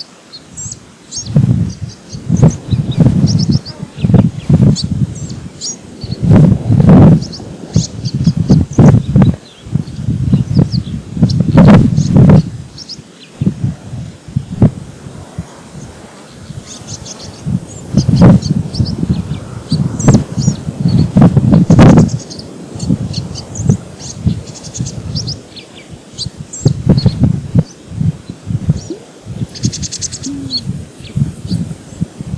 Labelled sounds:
Karoo Scrub Robin (Cercotrichas coryphoeus)
- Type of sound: song